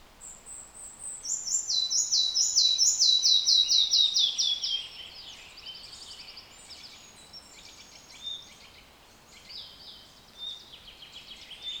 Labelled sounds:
Red-breasted Flycatcher (Ficedula parva)
- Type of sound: song